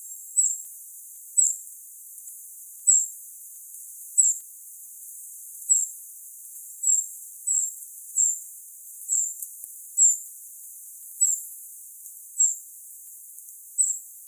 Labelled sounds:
Spotted Flycatcher (Muscicapa striata)
- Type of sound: call
- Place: Mazerolles, Pyrénées-Atlantiques, Aquitaine, France
- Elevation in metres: 160
- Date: 2013-05-26 10:00